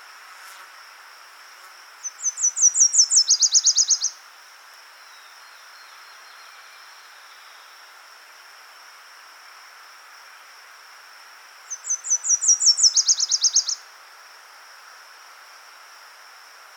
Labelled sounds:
Nashville Warbler (Leiothlypis ruficapilla)
- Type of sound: song